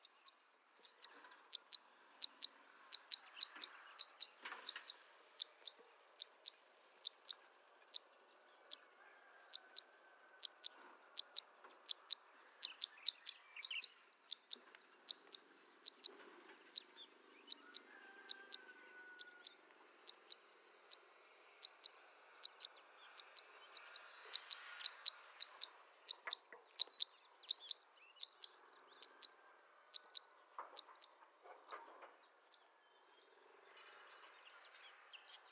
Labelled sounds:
Zitting Cisticola (Cisticola juncidis)
- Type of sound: song
- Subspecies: tinnabulans
- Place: Shandao Village, near Jianfeng Zhen, Hainan, China
- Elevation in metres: 30
- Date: 2018-03-23 08:30
- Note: Vegetable fields